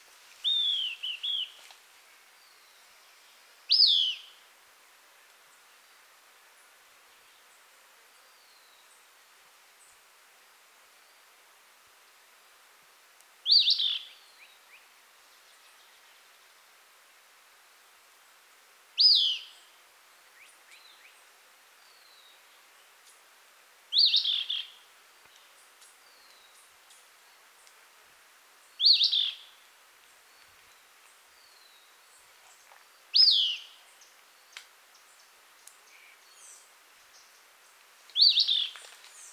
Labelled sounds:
Caribbean Elaenia (Elaenia martinica)
- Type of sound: song
- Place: Bosque Estatal De Guánica, Puerto Rico
- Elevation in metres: 160
- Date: 2016-11-10 09:00